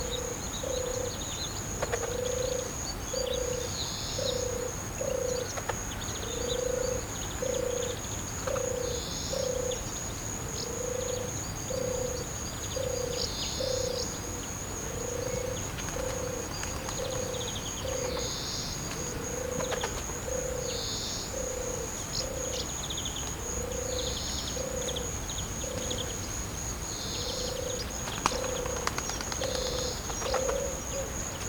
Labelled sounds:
European Turtle Dove (Streptopelia turtur)
- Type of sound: song
- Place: Mata Nacional das Dunas de Vila Real de Santo António (near Vila Real de Santo António), Vila Real de Santo António, Faro, Portugal
- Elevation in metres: 0
- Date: 2019-06-28 11:16